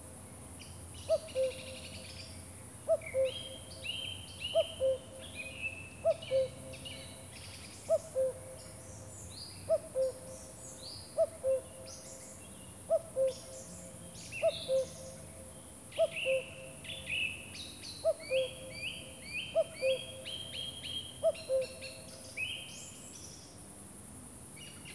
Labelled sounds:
Common Cuckoo (Cuculus canorus)